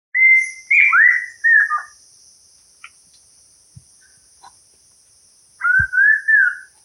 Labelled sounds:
Large Wren-Babbler (Turdinus macrodactylus)
- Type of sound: call
- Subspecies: lepidopleurus
- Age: adult
- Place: Bromo Tengger Semeru National Park, East Java, Indonesia
- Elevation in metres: 800
- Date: 2021-04-02 11:00